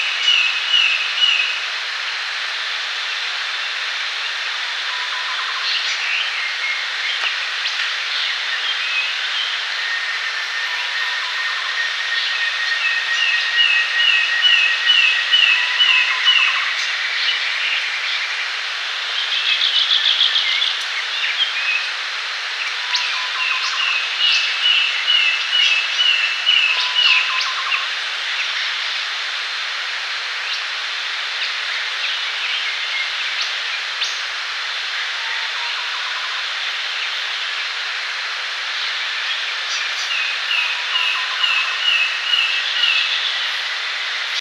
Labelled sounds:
Checker-throated Woodpecker (Chrysophlegma mentale)
- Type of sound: song